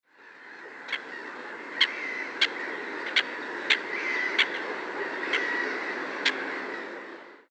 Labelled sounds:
Black-headed Gull (Chroicocephalus ridibundus)
- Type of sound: call, flight call
- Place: Dojlidy Ponds, Białystok, Podlaskie Voivodeship, Poland
- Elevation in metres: 140
- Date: 2015-04-03 18:30
- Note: habitat: ponds in town borders